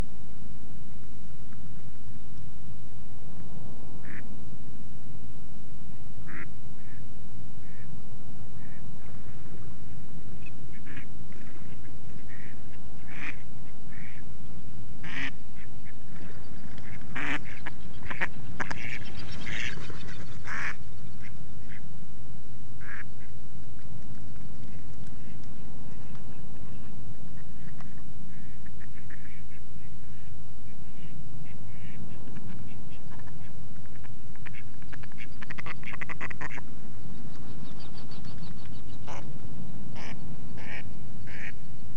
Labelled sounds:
Mallard (Anas platyrhynchos)
- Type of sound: nocturnal flight call
- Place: Tacumshane, Wexford, County Wexford, Ireland
- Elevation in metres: 0
- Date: 2022-03-25 05:00